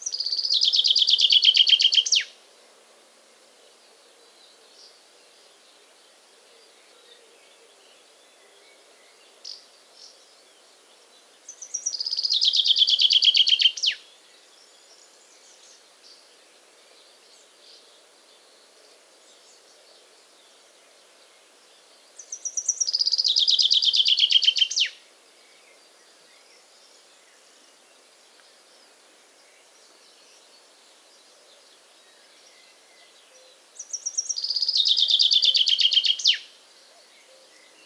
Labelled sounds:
Common Chaffinch (Fringilla coelebs)
- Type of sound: song